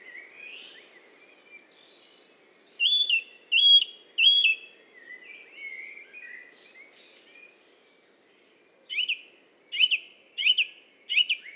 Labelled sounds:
Song Thrush (Turdus philomelos)
- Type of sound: song